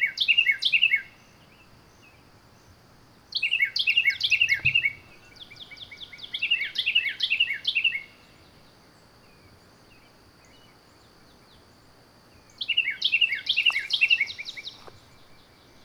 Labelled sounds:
Carolina Wren (Thryothorus ludovicianus)